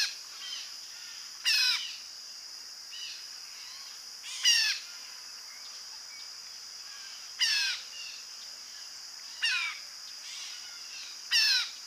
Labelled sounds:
Grey Catbird (Dumetella carolinensis)
- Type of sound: call